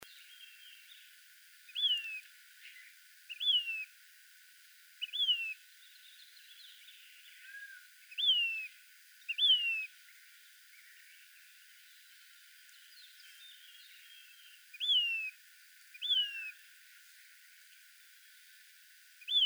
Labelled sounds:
Say's Phoebe (Sayornis saya)
- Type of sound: song
- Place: Portal, Arizona, United States
- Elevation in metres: 1400
- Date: 2009-05-27 09:28